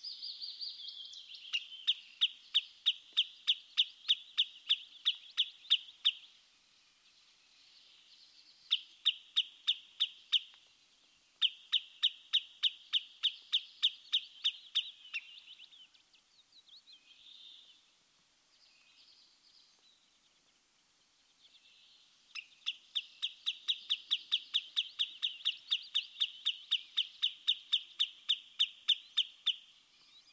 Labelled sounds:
Wood Sandpiper (Tringa glareola)
- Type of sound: Song